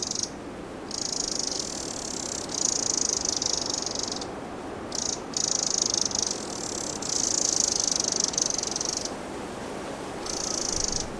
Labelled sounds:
Eurasian Wren (Troglodytes troglodytes)
- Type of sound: alarm call